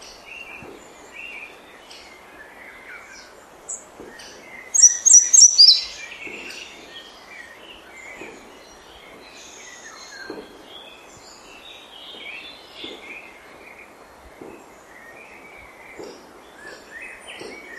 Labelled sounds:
Red-breasted Flycatcher (Ficedula parva)
- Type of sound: song